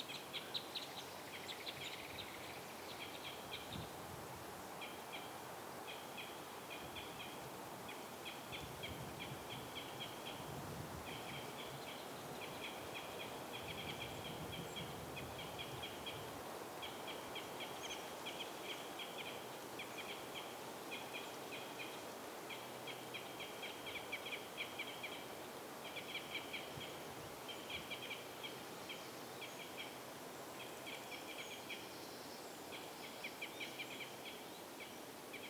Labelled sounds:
Red Crossbill (Loxia curvirostra)